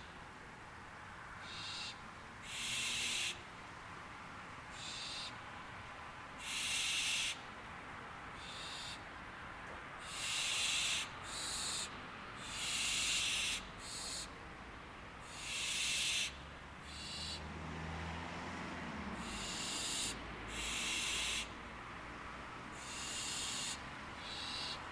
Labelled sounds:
Western Barn Owl (Tyto alba)